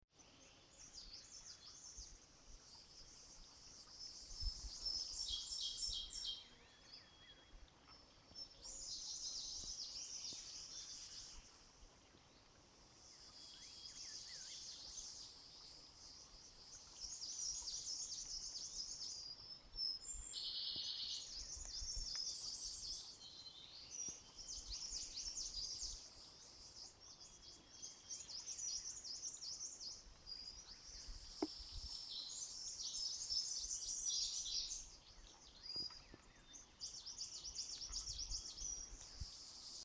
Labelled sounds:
Indian Blue Robin (Larvivora brunnea)
- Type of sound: call
- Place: Lava, Darjeeling, West Bengal, India
- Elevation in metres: 2100
- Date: 2016-05-21 10:05